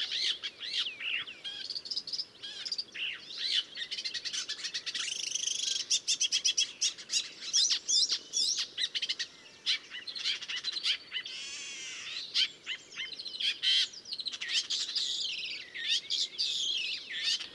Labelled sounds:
Woodchat Shrike (Lanius senator)
- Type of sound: song